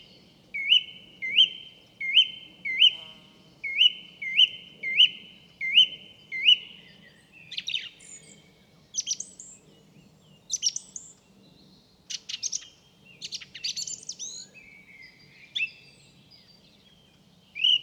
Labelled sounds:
Song Thrush (Turdus philomelos)
- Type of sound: song